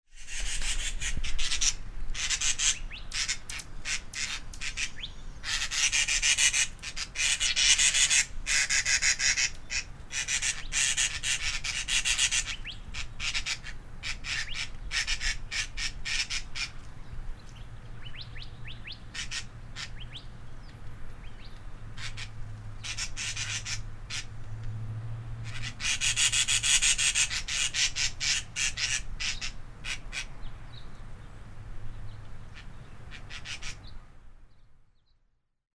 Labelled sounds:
Cactus Wren (Campylorhynchus brunneicapillus)
- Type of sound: call
- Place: Seneca St, Tucson, Pima County, Arizona, United States
- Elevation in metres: 750
- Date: 2018-09-15 08:15
- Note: Call notes from 3 individuals in urban desert yard. Some filtering applied to mitigate background noise